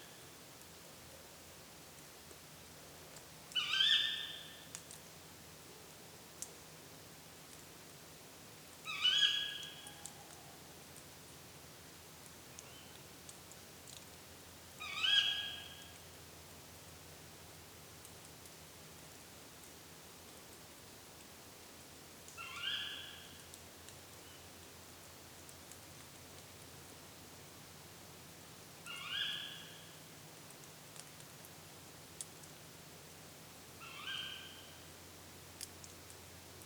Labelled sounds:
Tawny Owl (Strix aluco)
- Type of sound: call